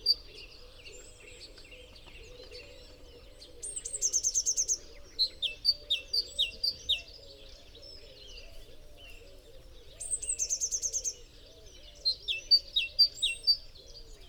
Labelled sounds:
Eurasian Blue Tit (Cyanistes caeruleus)